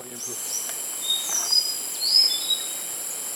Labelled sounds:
Bornean Blue Flycatcher (Cyornis superbus)
- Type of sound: song
- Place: Kubah National Park, Sarawak, Malaysia
- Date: 2018-07-08 08:25